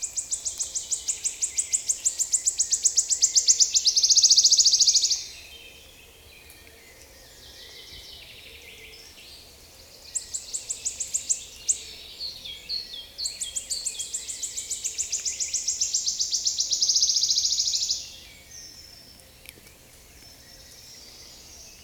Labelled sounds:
Wood Warbler (Phylloscopus sibilatrix)
- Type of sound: aberrant, song
- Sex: male
- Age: adult
- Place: Arrondissement de Poitiers (near Quinçay), Vienne, Nouvelle-Aquitaine, France
- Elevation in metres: 130
- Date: 2011-04-23 07:30
- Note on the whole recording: Atypical songs at 00:30, 01:30, 02:08 Mixed forest (P 86a)